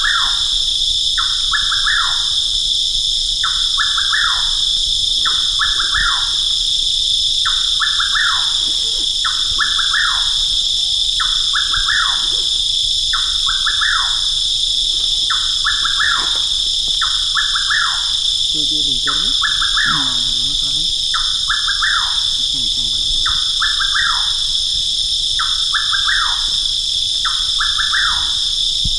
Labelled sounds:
Rufous Nightjar (Antrostomus rufus)
- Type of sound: call